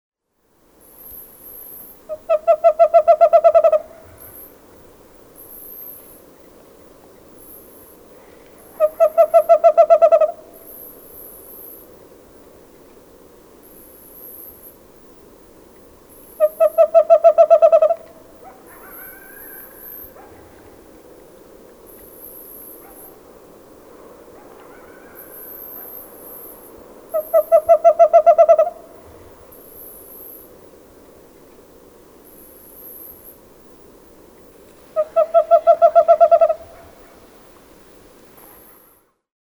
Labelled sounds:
Western Screech Owl (Megascops kennicottii)
- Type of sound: song
- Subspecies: macfarlanei
- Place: NFD Rd 1500, Yakima Co., Washington, United States
- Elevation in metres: 1140
- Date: 2010-08-17 24:15
- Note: 20ft from target